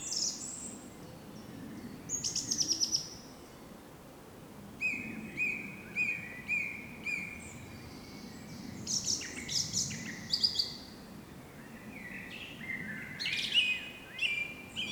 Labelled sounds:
Song Thrush (Turdus philomelos)
- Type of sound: song